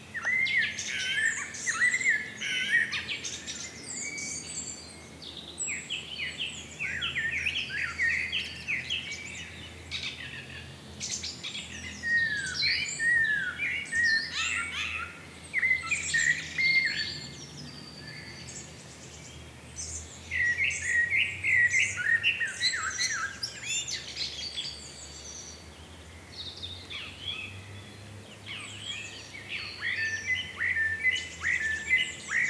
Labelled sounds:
Common Blackbird (Turdus merula)